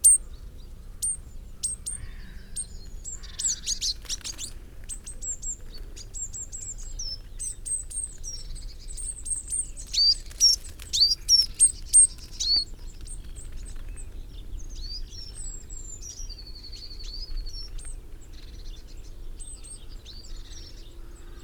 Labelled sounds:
Coal Tit (Periparus ater)
- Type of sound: song